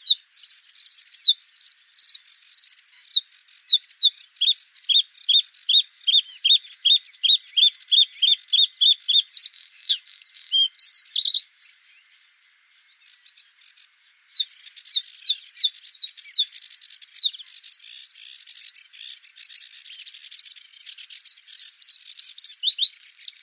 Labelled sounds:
Bluethroat (Luscinia svecica)
- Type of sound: song